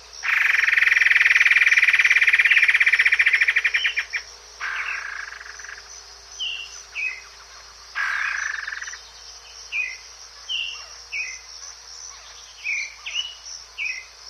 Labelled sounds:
Great Antshrike (Taraba major)
- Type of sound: song
- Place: Ruta Provincial 5, 9 Km al Oeste de Santa Fe, Santa Fe, Argentina
- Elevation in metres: 19
- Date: 2008-12-16 18:00
- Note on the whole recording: Cantan macho y hembra